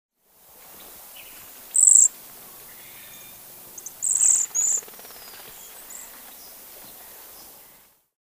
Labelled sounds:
Cedar Waxwing (Bombycilla cedrorum)
- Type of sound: call, flight call
- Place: Big Laguna Lake, Cleveland National Forest (near Mount Laguna), San Diego County, California, United States
- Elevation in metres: 1600
- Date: 2018-10-26 08:42